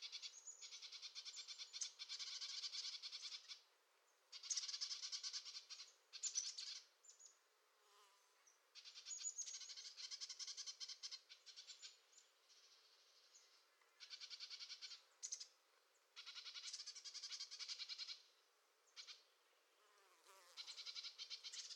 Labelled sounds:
Juniper Titmouse (Baeolophus ridgwayi)